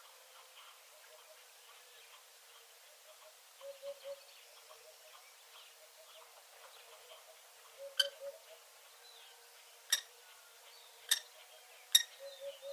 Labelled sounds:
Common Kestrel (Falco tinnunculus)